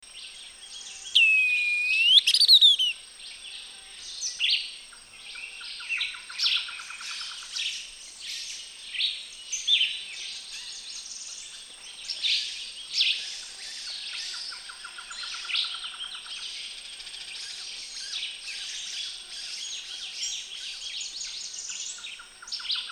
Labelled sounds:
Flammulated Flycatcher (Ramphotrigon flammulatum)
- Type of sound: song
- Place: Barranca El Choncho, Jalisco, Mexico
- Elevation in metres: 340
- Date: 2015-05-29 09:00
- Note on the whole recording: song, possibly from the same bird as in XC255909, in response to playback